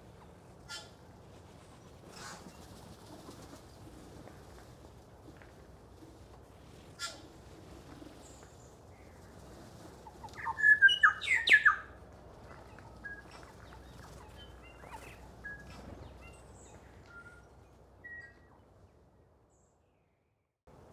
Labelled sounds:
New Zealand Bellbird (Anthornis melanura)
- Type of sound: song